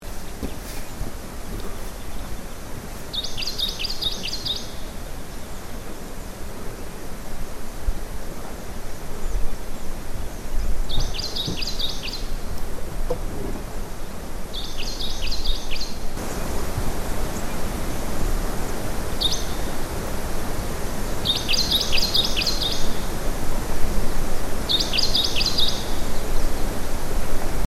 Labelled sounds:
Blanford's Rosefinch (Agraphospiza rubescens)
- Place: thrumsing la, Bhutan
- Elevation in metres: 3200
- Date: 2011-07-04 18:25